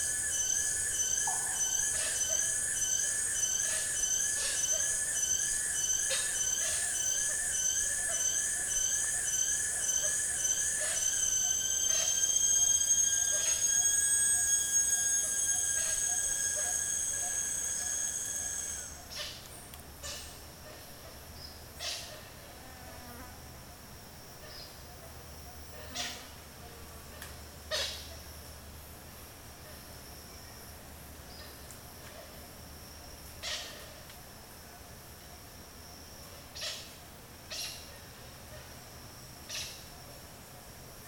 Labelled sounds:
Visayan Hornbill (Penelopides panini)
- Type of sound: call